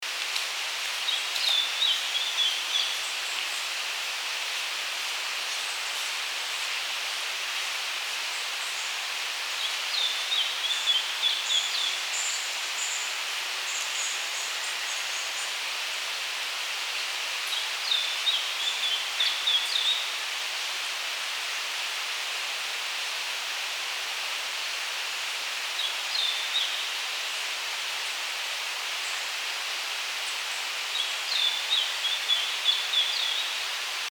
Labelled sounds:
Flame Robin (Petroica phoenicea)
- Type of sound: song
- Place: Wirrawilla Rainforest walk, Toolangi, Victoria, Australia
- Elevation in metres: 650
- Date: 2015-10-13 07:54